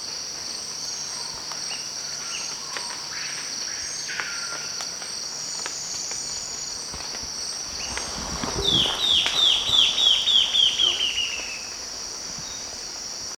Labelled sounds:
Duida Woodcreeper (Lepidocolaptes duidae)
- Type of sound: song